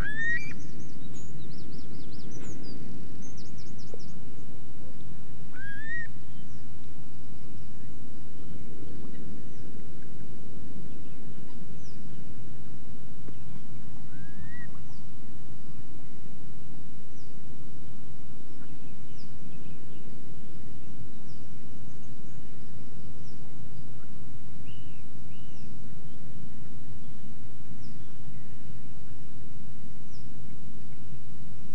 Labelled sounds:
Eurasian Curlew (Numenius arquata)
- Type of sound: flight call